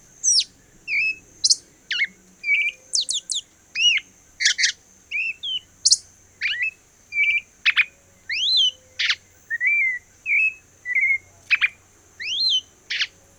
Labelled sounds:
Hauxwell's Thrush (Turdus hauxwelli)
- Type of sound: song
- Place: Puerto Hamburgo, Riberalta, Beni, Bolivia
- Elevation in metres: 130
- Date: 2013-08-28 17:30
- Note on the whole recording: complex 'whisper' song in response to playback of XC146782, though it wasn't particularly whispery in this case. While singing the bird was moving at mid level through dense secondary forest, but would occasionally go higher or lower (even on the ground once)